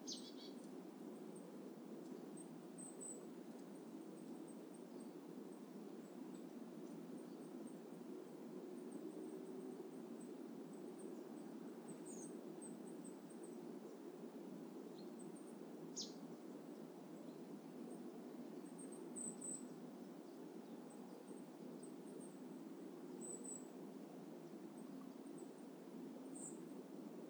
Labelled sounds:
Marsh Tit (Poecile palustris)
- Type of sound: call